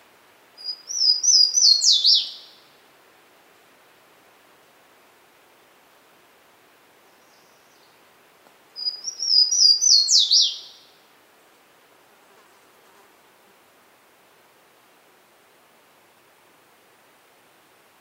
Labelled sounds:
Swainson's Warbler (Limnothlypis swainsonii)
- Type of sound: song